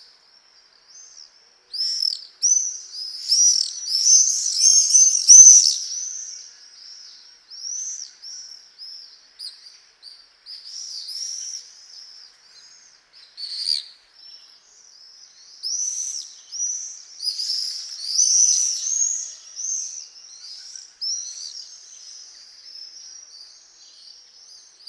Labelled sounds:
Common Swift (Apus apus)